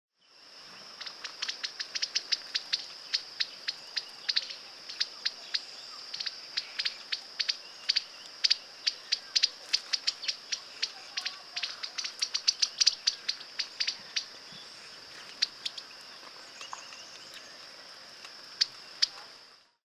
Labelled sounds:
African Firefinch (Lagonosticta rubricata)
- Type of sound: call
- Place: Kawambwa area, Luapula province, Zambia
- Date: 2016-09-17 07:30